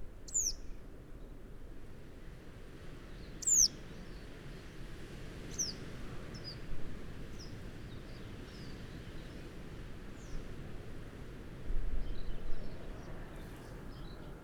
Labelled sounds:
Western Yellow Wagtail (Motacilla flava)